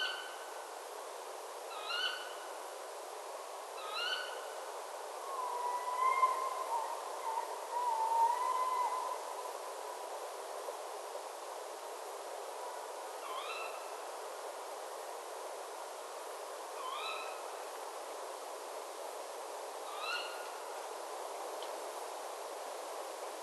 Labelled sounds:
Tawny Owl (Strix aluco)
- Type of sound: call